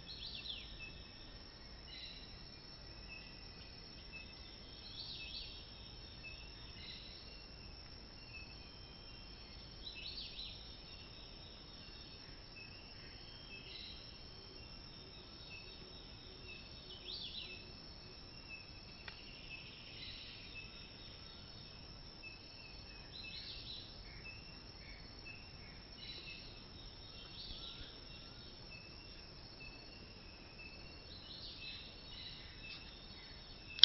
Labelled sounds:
Dusky-capped Greenlet (Pachysylvia hypoxantha)
- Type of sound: song